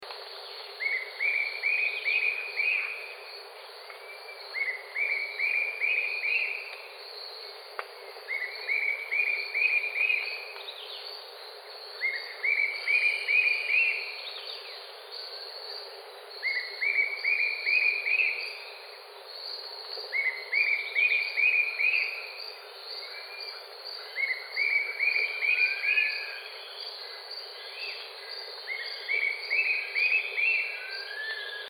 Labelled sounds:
Bright-rumped Attila (Attila spadiceus)
- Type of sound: song
- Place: Machadinho d'Oeste, Rondônia, Brazil
- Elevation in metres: 90
- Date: 2014-02-09 07:00